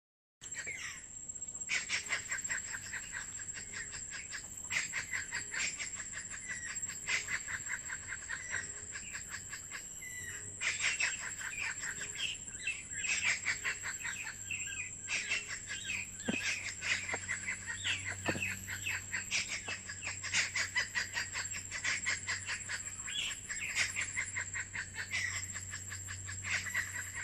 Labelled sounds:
Stork-billed Kingfisher (Pelargopsis capensis)
- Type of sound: call
- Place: Singapore
- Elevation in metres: 40
- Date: 2019-06-19 08:00
- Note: Three individuals calling